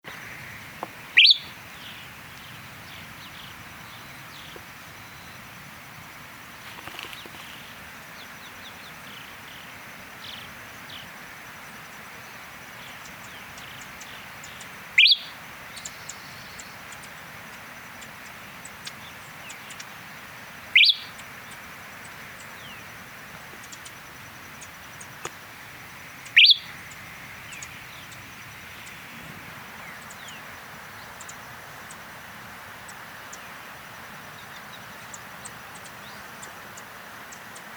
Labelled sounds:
Superciliated Wren (Cantorchilus superciliaris)
- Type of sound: call
- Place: Ayampe south end, Santa Elena Province, Ecuador
- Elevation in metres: 60
- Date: 2017-12-05 17:30
- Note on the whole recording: Dry coastal scrub, about 15ft away